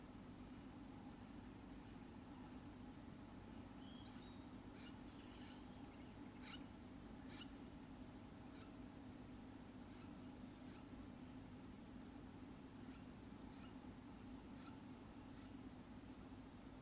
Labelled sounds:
Common Snipe (Gallinago gallinago)
- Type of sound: nocturnal flight call
- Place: Great Britain (near Nafferton), East Riding of Yorkshire, England, United Kingdom
- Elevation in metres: 10
- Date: 2020-04-08 20:32
- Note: Identification confirmed by Nocmig Whatsapp